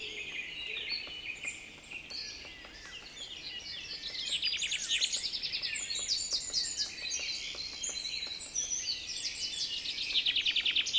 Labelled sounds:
Great Spotted Woodpecker (Dendrocopos major)